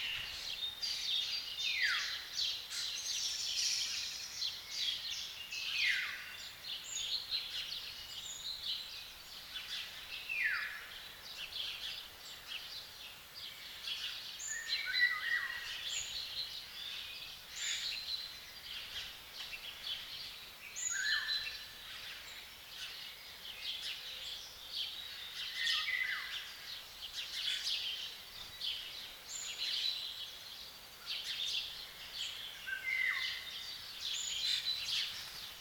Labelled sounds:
Eurasian Golden Oriole (Oriolus oriolus)
- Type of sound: song
- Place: Gorredijk, Opsterland, Friesland, Netherlands
- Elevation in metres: 0
- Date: 2022-05-23 05:30